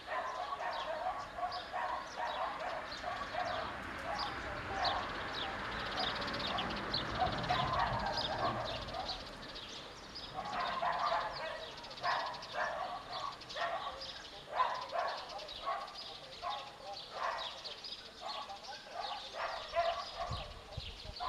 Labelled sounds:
Eurasian Tree Sparrow (Passer montanus)